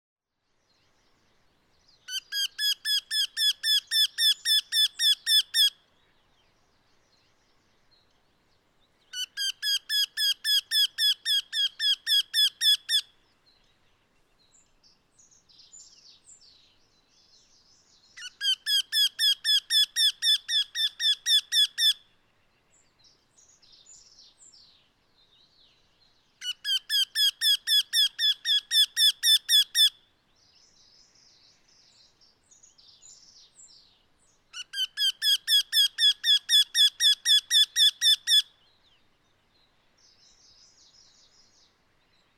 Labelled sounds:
Eurasian Wryneck (Jynx torquilla)
- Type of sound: song
- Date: 2019-07-03 7:10